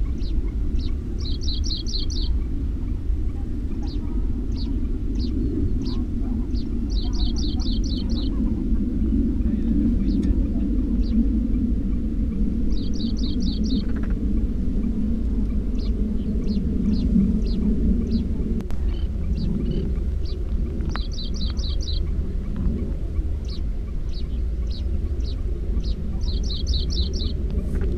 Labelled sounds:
Richard's Pipit (Anthus richardi)
- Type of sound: song